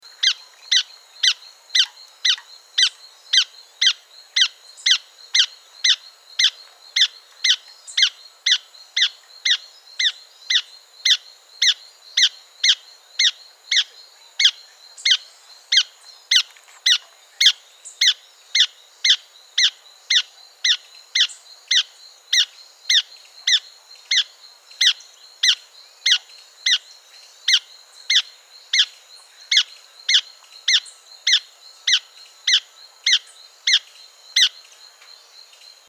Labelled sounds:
Paradise Jacamar (Galbula dea)
- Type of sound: call
- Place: Cristalino Jungle Lodge, MT, Brazil
- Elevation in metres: 250
- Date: 2009-10-04 08:30